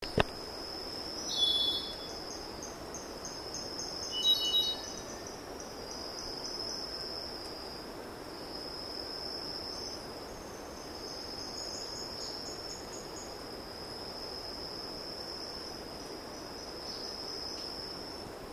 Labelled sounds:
Andean Solitaire (Myadestes ralloides)
- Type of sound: song
- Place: Reserva Natural río Ñambí, Vereda el Barro, Altaquer, Barbacoas, Nariño., Colombia
- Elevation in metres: 1400
- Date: 2016-08-12 17:30